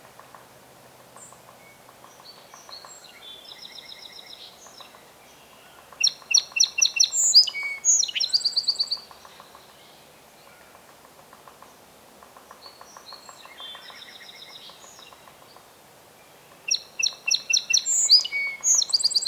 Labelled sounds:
Song Sparrow (Melospiza melodia)
- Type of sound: song